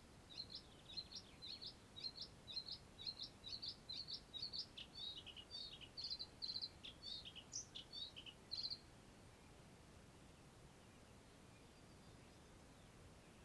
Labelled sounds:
Bluethroat (Luscinia svecica)
- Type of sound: song